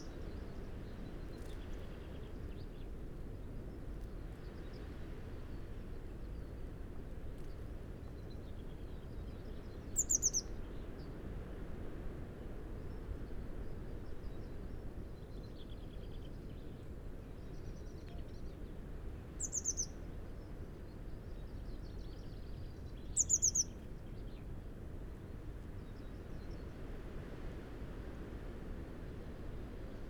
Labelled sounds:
Eurasian Blue Tit (Cyanistes caeruleus)
- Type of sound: call